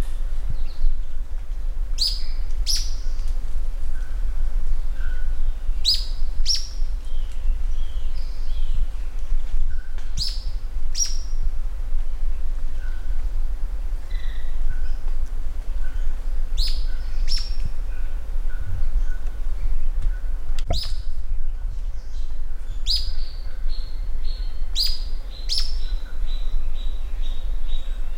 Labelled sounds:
Lesser Woodcreeper (Xiphorhynchus fuscus)
- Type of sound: call